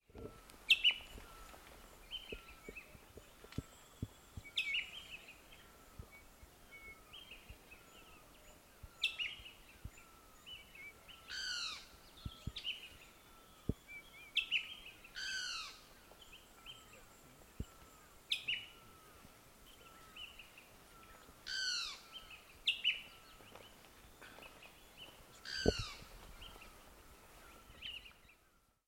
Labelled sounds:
Striated Bulbul (Alcurus striatus)
- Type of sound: call
- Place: Eagles Nest Lama Camp, India
- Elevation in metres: 2100
- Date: 2015-04-05 16:00
- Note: Two birds in tree top, calling. Great Barbet also in same tree and giving 'skeeeeee' call